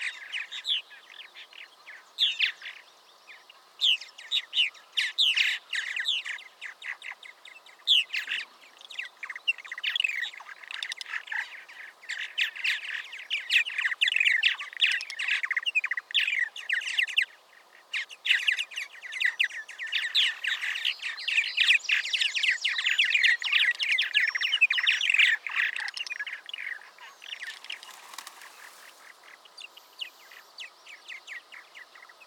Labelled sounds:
Purple Martin (Progne subis)